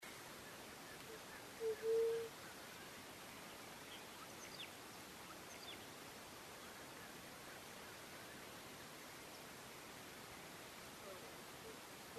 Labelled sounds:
White-tipped Dove (Leptotila verreauxi)
- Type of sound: song
- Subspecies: decolor
- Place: Carretera Nueva Fátima - Portachuelo, Sozoranga, Loja, Ecuador
- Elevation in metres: 1500
- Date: 2011-04-05 08:00